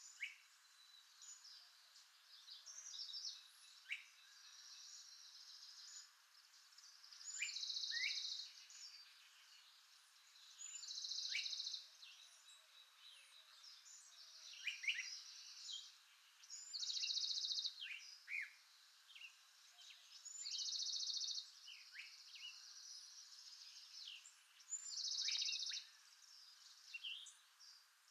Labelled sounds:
Plumbeous Vireo (Vireo plumbeus)
- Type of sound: song